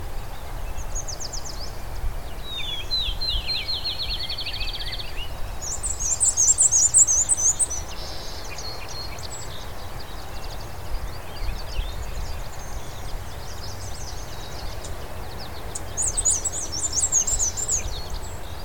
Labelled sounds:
Black-and-white Warbler (Mniotilta varia)
- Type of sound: song
- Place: McMaster Conservation Corridor (near Hamilton), Hamilton Division, Ontario, Canada
- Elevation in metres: 110
- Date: 2020-05-17 06:00